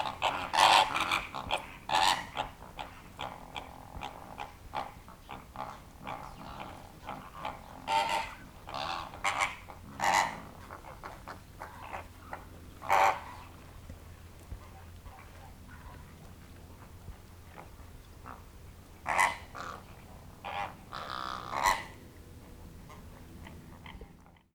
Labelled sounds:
Greater Flamingo (Phoenicopterus roseus)
- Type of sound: call